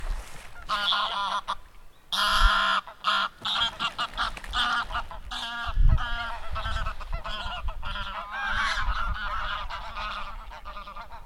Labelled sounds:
Greylag Goose (Anser anser)
- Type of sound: bathing, call, wing flapping
- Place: Isle of Rum, Scotland, United Kingdom
- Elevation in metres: 0
- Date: 2021-03-20 09:10